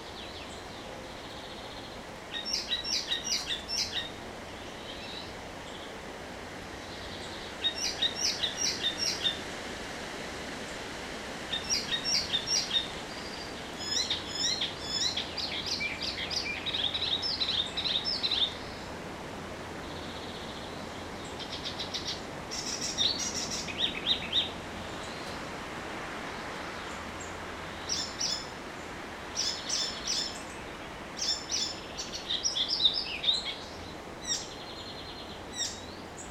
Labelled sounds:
Icterine Warbler (Hippolais icterina)